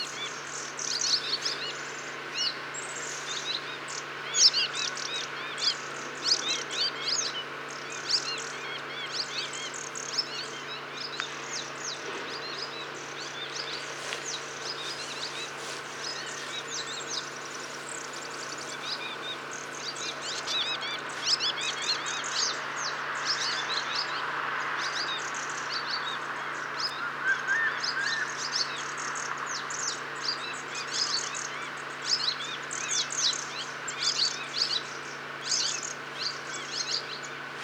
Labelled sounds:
Taiwan Yuhina (Yuhina brunneiceps)
- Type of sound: call, song
- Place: Wuling, Taiwan
- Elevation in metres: 1700
- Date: 2020-01-21 10:00